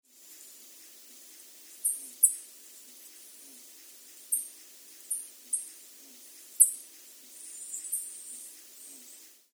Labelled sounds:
Buff-tailed Coronet (Boissonneaua flavescens)
- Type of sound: flight call
- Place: Bellavista, Pichincha, Ecuador
- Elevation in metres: 2300
- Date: 2013-12-17 11:30
- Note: At feeder. Habitat: primary forest